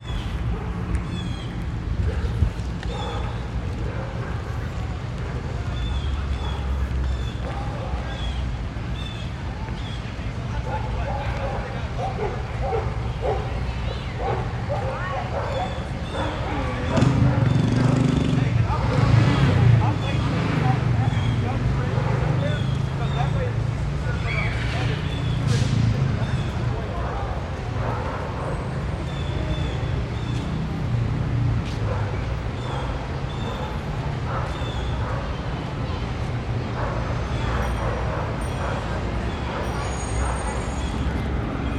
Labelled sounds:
Blue Jay (Cyanocitta cristata)
- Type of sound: call
- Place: New York, New York County, New York, United States
- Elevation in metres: 10
- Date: 2022-09-26 11:00